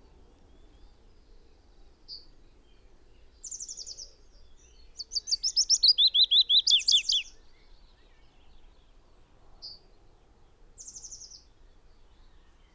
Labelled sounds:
Willow Warbler (Phylloscopus trochilus)
- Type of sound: song